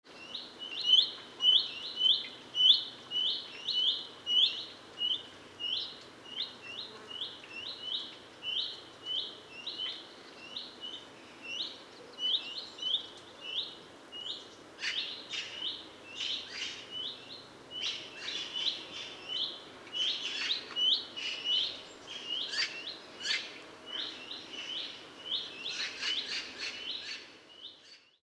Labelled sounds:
Common Redstart (Phoenicurus phoenicurus)
- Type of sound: alarm call
- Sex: male
- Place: Källedalen, Fröstorp, Tibro, Västergötland, Sweden
- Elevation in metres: 140
- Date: 2013-06-16 14:10